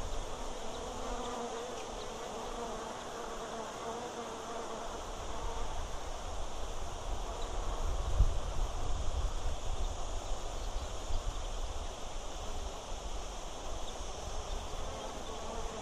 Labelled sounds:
Red Crossbill (Loxia curvirostra)